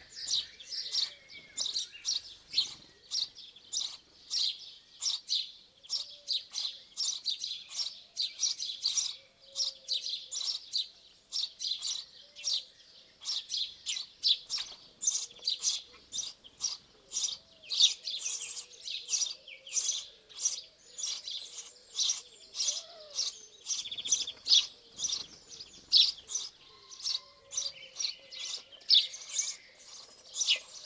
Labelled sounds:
Eurasian Tree Sparrow (Passer montanus)